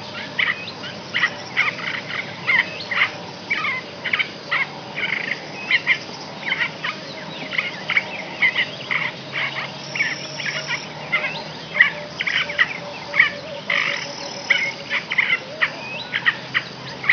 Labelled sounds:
Basra Reed Warbler (Acrocephalus griseldis)
- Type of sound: song